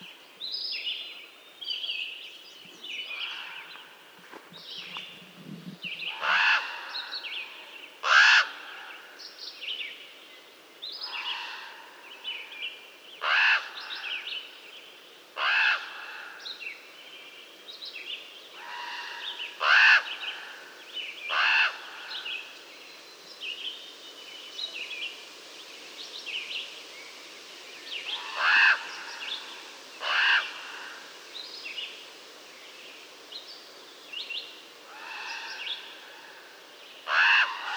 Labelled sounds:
Northern Raven (Corvus corax)
- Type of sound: call